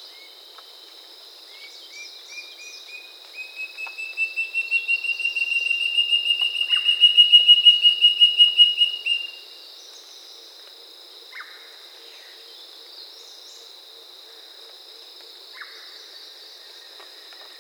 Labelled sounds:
Moluccan Cuckoo (Cacomantis aeruginosus)
- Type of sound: song